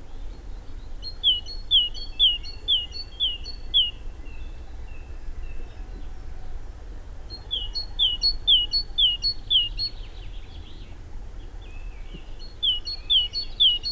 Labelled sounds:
Great Tit (Parus major)
- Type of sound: song